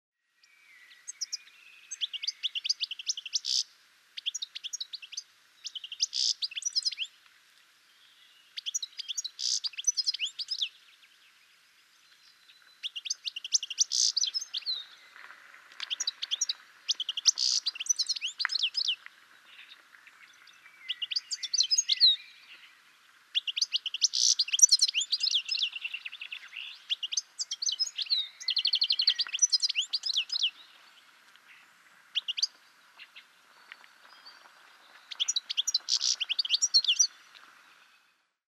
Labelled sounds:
European Goldfinch (Carduelis carduelis)
- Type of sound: song
- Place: Madeira, Madeira, Portugal
- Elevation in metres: 1300
- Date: 2017-06-05 12:00